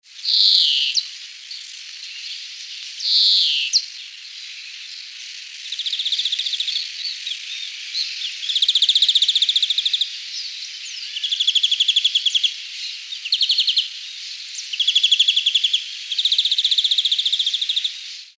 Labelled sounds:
European Greenfinch (Chloris chloris)
- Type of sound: song
- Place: San Bernardo, Buenos Aires, Argentina